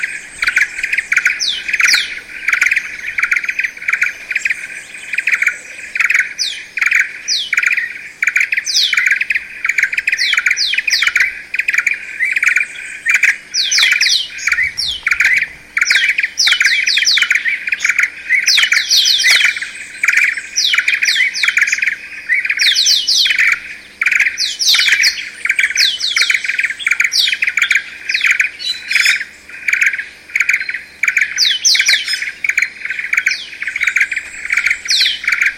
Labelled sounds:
Blue-eared Barbet (Psilopogon duvaucelii)
- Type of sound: call, song
- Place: Rainforest Discovery Center, Forest Trail, Sepilok, Sandakan, Sabah, Malaysia
- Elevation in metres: 20
- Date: 2015-01-09 10:30